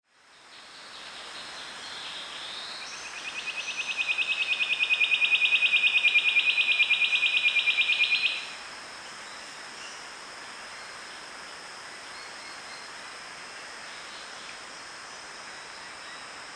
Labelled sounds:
Ochre-collared Monarch (Arses insularis)
- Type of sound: call, song
- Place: Upper Nena River, West Sepik Province, Papua New Guinea
- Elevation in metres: 425
- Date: 2009-12-06 09:45